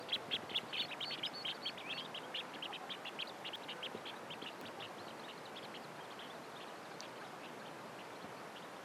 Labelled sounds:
Little Stint (Calidris minuta)
- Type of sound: call
- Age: adult
- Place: Emthanjeni Local Municipality, Bo-Karoo, Northern Cape, South Africa
- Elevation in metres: 1300
- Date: 2020-10-16 07:30
- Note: A small flock calling while foraging at the end of a large dam in the arid Karoo in the Northern Cape